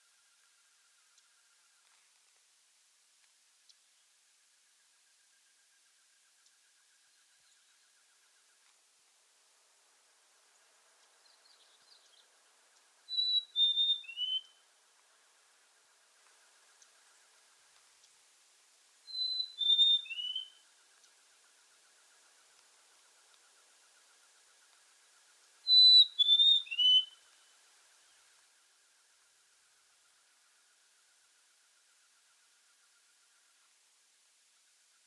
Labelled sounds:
Mountain Chickadee (Poecile gambeli)
- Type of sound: song